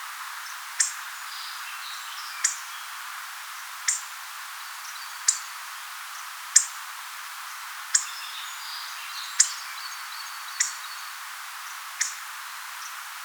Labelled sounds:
Hawfinch (Coccothraustes coccothraustes)
- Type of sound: call